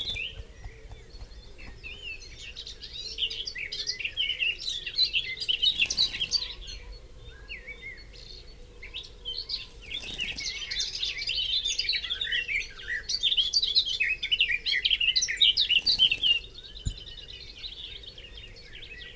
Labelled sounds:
Garden Warbler (Sylvia borin)
- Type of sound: song